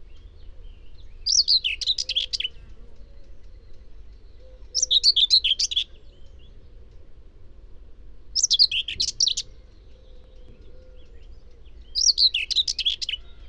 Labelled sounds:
Common Whitethroat (Curruca communis)
- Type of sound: song